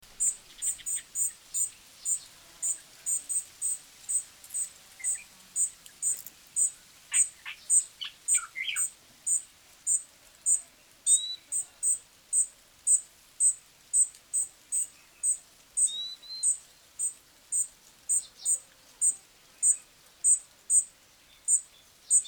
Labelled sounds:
Swamp Flycatcher (Muscicapa aquatica)
- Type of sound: begging call
- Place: Chikuni, Bangweulu, Zambia
- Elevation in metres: 1200
- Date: 2022-09-19 10:00